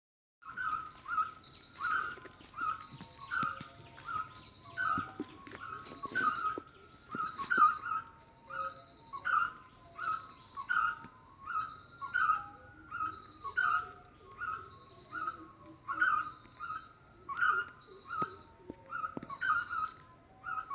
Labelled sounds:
Yellow-fronted Barbet (Psilopogon flavifrons)
- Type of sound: call, song
- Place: Horana (near Olaboduwa), Colombo, Western Province, Sri Lanka
- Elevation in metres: 20
- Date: 2023-06-17 10:30